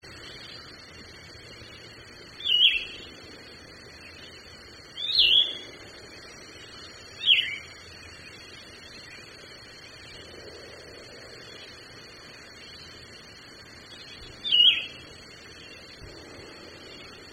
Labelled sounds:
Yellow-throated Vireo (Vireo flavifrons)
- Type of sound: song
- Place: Amelia, VA, United States
- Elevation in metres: 75
- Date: 2004-05-20 7:30